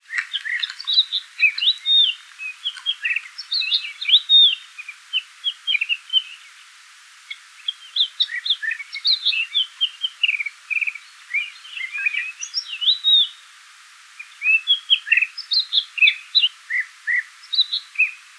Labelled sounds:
Chestnut-vented Warbler (Curruca subcoerulea)
- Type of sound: call
- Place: Klerksdorp, Southern DC, North West, South Africa
- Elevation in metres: 1400
- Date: 2019-08-01 06:30
- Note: Some bird mimicking European Bee-eater